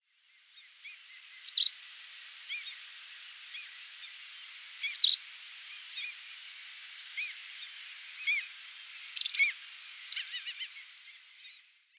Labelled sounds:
White Wagtail (Motacilla alba)
- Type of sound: call, flight call
- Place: Verdal, Nord-Trøndelag, Norway
- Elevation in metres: 440
- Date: 2015-05-04 06:30